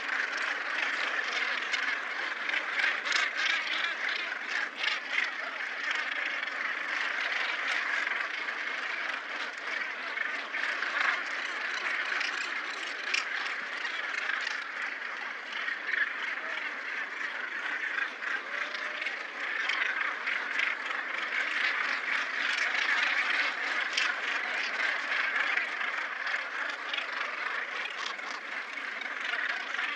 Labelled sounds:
Northern Gannet (Morus bassanus)
- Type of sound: call